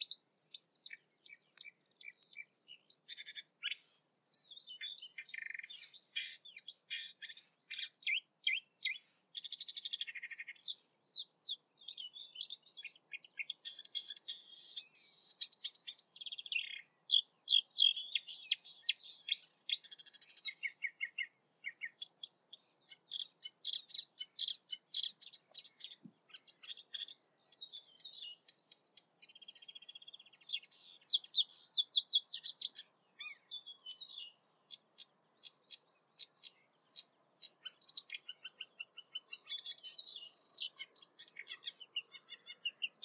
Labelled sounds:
Marsh Warbler (Acrocephalus palustris)
- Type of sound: song